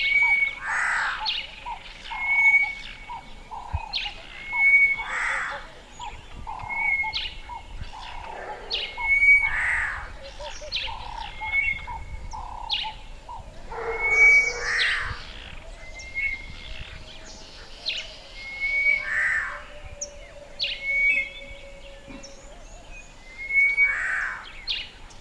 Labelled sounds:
Tropical Boubou (Laniarius major)
- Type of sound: call